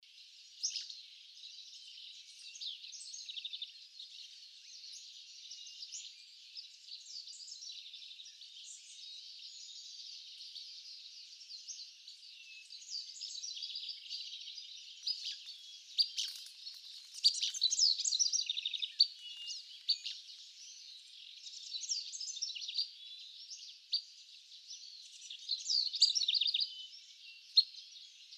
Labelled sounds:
Hammond's Flycatcher (Empidonax hammondii)
- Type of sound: call
- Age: adult
- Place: Lower Penstemon CG, South Hills, Idaho, United States
- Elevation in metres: 2000
- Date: 2018-06-14 04:56
- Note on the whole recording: either two adjacent territories, or both members are vocalizing in relation to the recording from 4:54 a.m.; 5-7 m up in forest; post dawn song variety of calls, including peep, tsi-burrt, and peer-pewit (Pieplow terminology); some messy sections (sorry) as I was trying to see what was going on